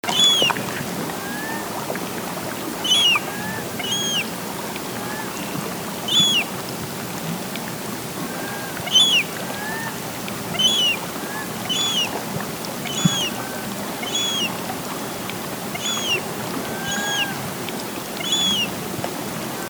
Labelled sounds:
Glaucous-winged Gull (Larus glaucescens)
- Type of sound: begging call
- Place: British Columbia: Galley Bay, Desolation Sound, Canada
- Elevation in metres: 0
- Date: 2023-09-16 09:15